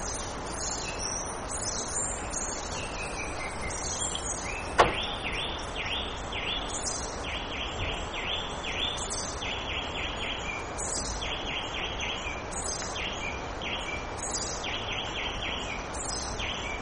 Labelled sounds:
Ochre-breasted Tanager (Chlorothraupis stolzmanni)